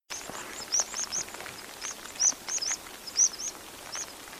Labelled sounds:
Water Pipit (Anthus spinoletta)
- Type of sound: call
- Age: adult
- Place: Ceillac, Hautes-Alpes, Provence-Alpes-Côte d'Azur, France
- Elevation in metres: 2500
- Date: 2020-08-03 13:30